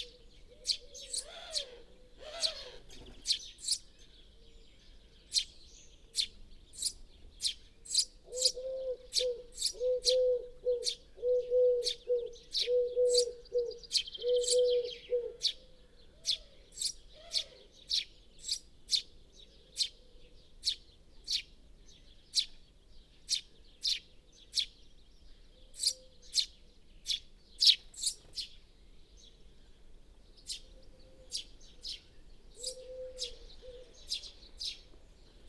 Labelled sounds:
Eurasian Tree Sparrow (Passer montanus)
- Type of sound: call